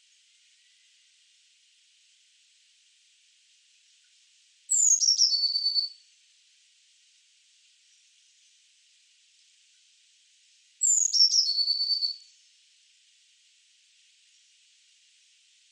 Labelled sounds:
Eurasian Blue Tit (Cyanistes caeruleus)
- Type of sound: song